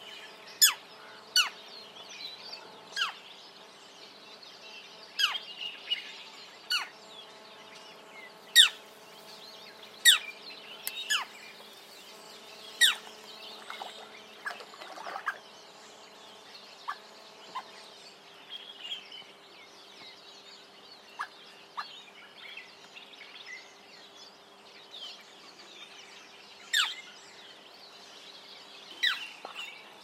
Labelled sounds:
Black Crake (Zapornia flavirostra)
- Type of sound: alarm call, call
- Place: Grahamstown, Western District, Eastern Cape, South Africa
- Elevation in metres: 420
- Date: 2017-06-04 12:00
- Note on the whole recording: Two birds heard making the alarm call. One bird was not seen because it was deep in some short reeds in the middle of a stream. The second and closest bird was seen foraging on the banks of the stream and calling while foraging. Towards the end of this clip is a clucking sound which is thought to be a contact call